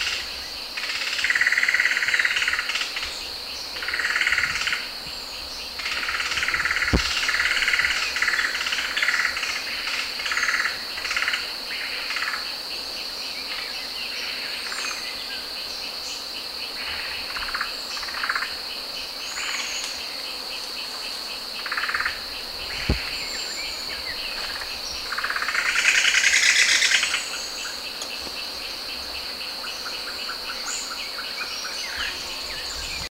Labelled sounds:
White-headed Wood Hoopoe (Phoeniculus bollei)
- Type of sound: song